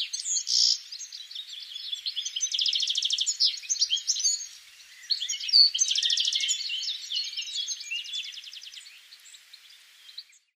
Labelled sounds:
European Goldfinch (Carduelis carduelis)
- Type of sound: song